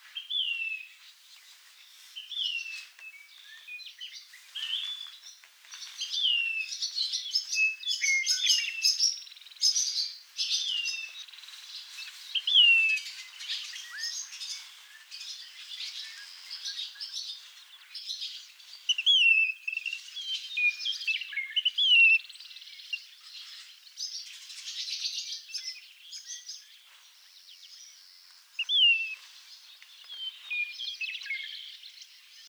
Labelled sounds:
Say's Phoebe (Sayornis saya)
- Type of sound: song